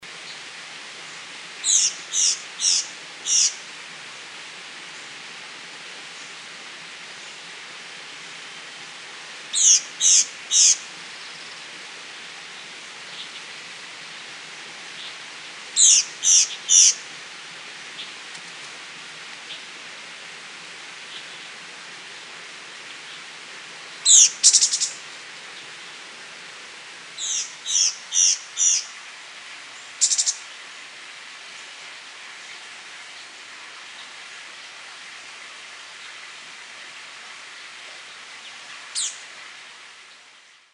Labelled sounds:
Star-throated Antwren (Rhopias gularis)
- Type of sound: call
- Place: Ubatuba, SP. Corcovado, Brazil
- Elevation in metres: 40
- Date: 1999-09-05 06:27
- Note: Edge of humid forest. Single bird in a clump of Guadua sp. bamboo. These are Calls A and B in our DVD-ROM 'Birds of Brazil'